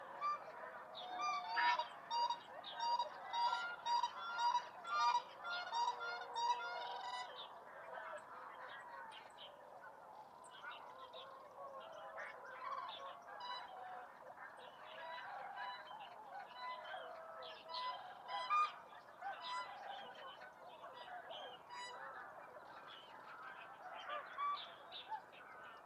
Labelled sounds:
Siberian Crane (Leucogeranus leucogeranus)
- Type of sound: call, song
- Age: adult
- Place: Wuxing Farm, Nanchang, Jiangxi, China
- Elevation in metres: 20
- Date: 2023-12-14 08:00